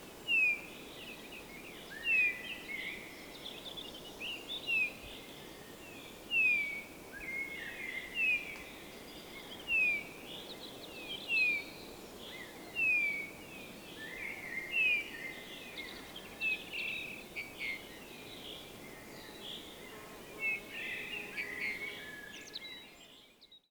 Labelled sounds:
Eurasian Bullfinch (Pyrrhula pyrrhula)